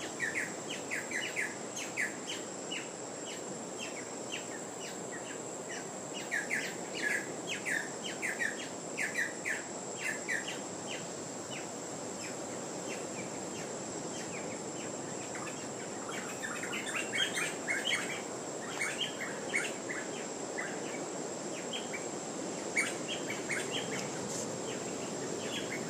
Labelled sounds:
Polynesian Wattled Honeyeater (Foulehaio carunculatus)